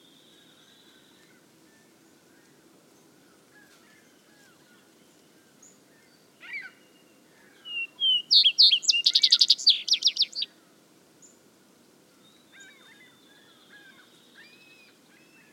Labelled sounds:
Vesper Sparrow (Pooecetes gramineus)
- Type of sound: song